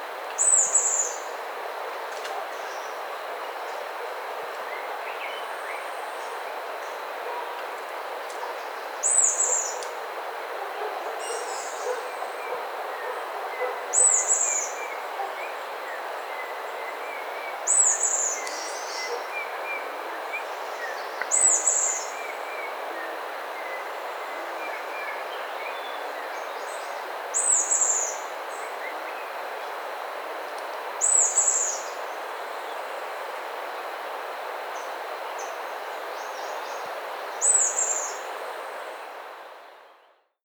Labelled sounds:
Ashy-headed Tyrannulet (Phyllomyias cinereiceps)
- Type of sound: song